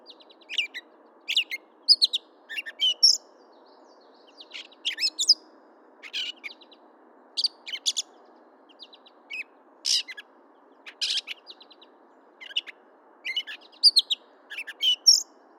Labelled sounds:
Grey Catbird (Dumetella carolinensis)
- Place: Richardson Nature Center, Hennepin, Minnesota, United States
- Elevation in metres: 260
- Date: 2023-07-15 06:00